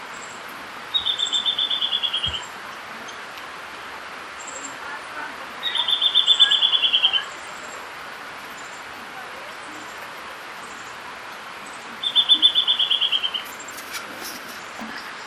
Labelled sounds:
Rufous-backed Antvireo (Dysithamnus xanthopterus)
- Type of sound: song
- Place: Sede Ornithos, Morretes, Paraná, Brazil
- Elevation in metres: 20
- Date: 2019-04-17 7:40